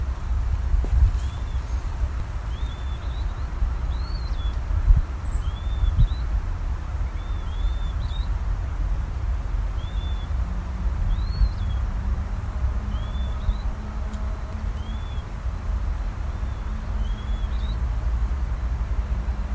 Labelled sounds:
Eastern Wood Pewee (Contopus virens)
- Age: adult
- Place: Ecoparque Sabana, Colombia
- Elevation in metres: 2600
- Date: 2020-11-07 10:30